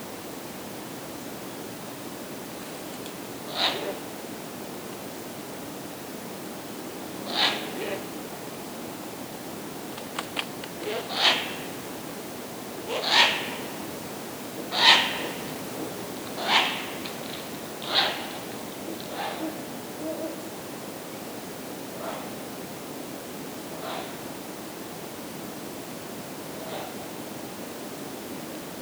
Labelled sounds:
Ural Owl (Strix uralensis)